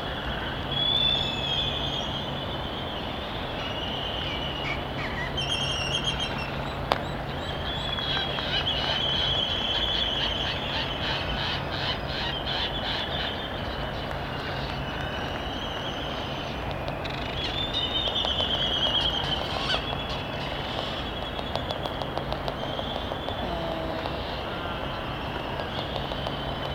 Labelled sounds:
Laysan Albatross (Phoebastria immutabilis)